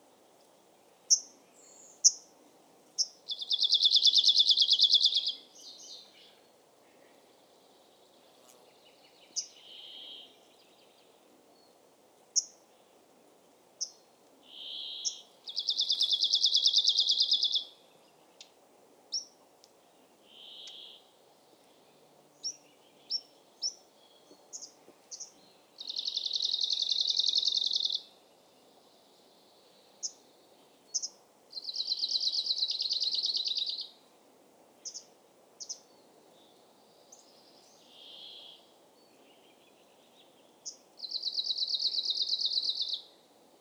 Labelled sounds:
Arctic Warbler (Phylloscopus borealis)
- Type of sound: call, song
- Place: Mirnoye, Turukhansky District, Krasnoyarsk Krai, Russian Federation
- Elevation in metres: 20
- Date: 2017-06-03 05:00